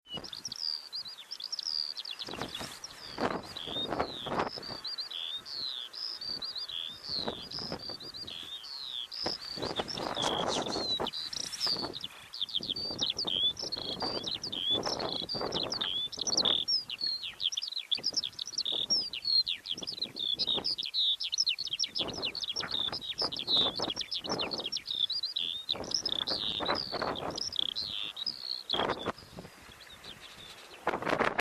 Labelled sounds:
Eurasian Skylark (Alauda arvensis)
- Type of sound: song
- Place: Serra do Larouco, Montalegre, Vila Real, Portugal
- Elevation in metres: 1500
- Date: 2019-06-16 10:54